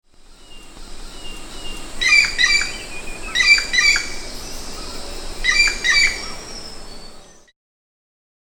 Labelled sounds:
Ratchet-tailed Treepie (Temnurus temnurus)
- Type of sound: call
- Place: Komtum province, Vietnam
- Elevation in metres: 1200